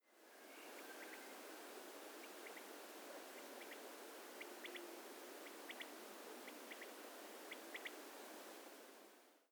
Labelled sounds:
Common Quail (Coturnix coturnix)
- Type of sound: flight call, nocturnal flight call, song
- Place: Tychy Hetmańska (near Tychy), Tychy, śląskie, Poland
- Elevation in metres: 260
- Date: 2020-06-07 02:03